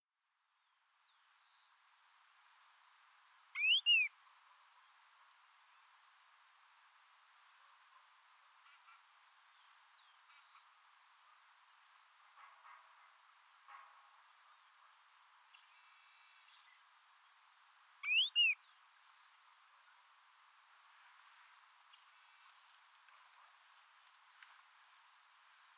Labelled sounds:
Black-billed Shrike-Tyrant (Agriornis montanus)
- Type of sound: song
- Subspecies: maritimus
- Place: Farellones, Region Metropolitana, Chile
- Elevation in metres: 2500
- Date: 2018-12-02 19:00
- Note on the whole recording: The bird was perched on the top of a tree, beeing disturbed by a grey..hooded sierra-finch